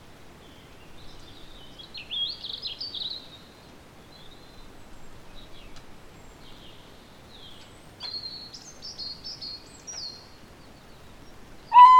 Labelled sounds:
Tawny Owl (Strix aluco)
- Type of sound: song